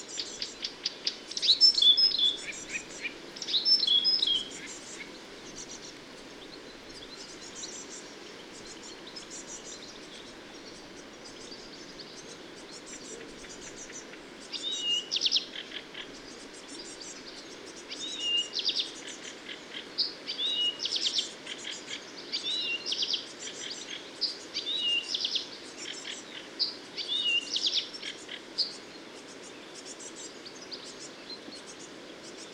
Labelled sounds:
Blyth's Reed Warbler (Acrocephalus dumetorum)
- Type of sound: song